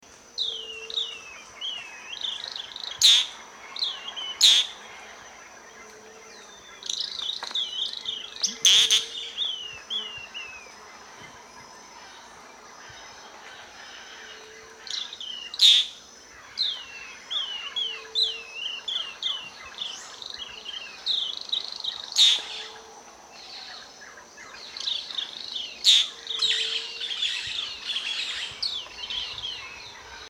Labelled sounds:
Red-headed Manakin (Ceratopipra rubrocapilla)
- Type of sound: call, song
- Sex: male
- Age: adult
- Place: Fazenda Cupido e Refúgio, Linhares, Linhares, Espírito Santo, Brazil
- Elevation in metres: 20
- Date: 2020-11-29 07:00